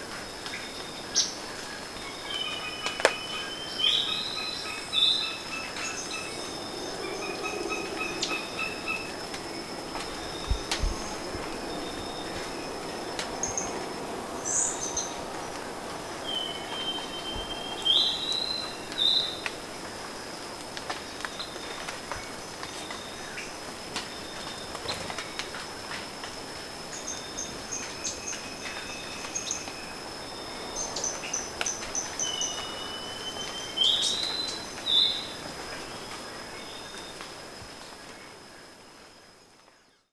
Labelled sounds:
Choco Tapaculo (Scytalopus chocoensis)
- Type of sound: song